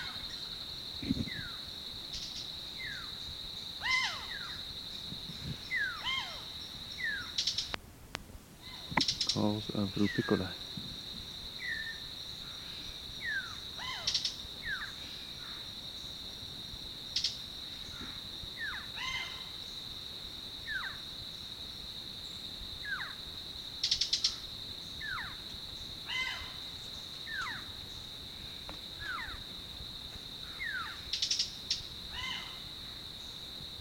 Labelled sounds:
Guianan Cock-of-the-rock (Rupicola rupicola)
- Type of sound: call